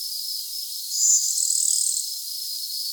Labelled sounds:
Blue-winged Warbler (Vermivora cyanoptera)
- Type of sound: song
- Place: Tuxedo (near Tuxedo Park), Orange County, New York, United States
- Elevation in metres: 260
- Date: 2021-05-21 08:30